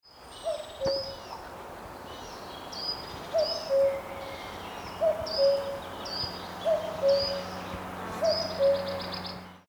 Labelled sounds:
Common Cuckoo (Cuculus canorus)
- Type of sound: song
- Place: Cilgwyn, Carmarthenshire, Wales, United Kingdom
- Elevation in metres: 80
- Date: 2018-06-05 16:00